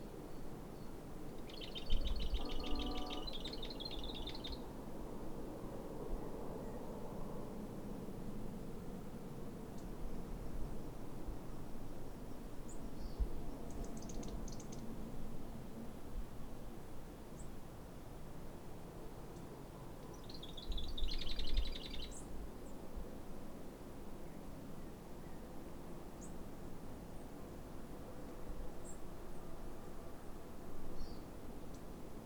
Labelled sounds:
Scarlet-bellied Mountain Tanager (Anisognathus igniventris)
- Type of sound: song
- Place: Parque Nacional Cajas, Azuay, Ecuador
- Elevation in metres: 3900
- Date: 2011-04-28 09:26
- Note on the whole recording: Recorded within a fairly dense Polylepis stand. Same session and individual as XC118224. Truck horn briefly in the beginning from highway near park entrance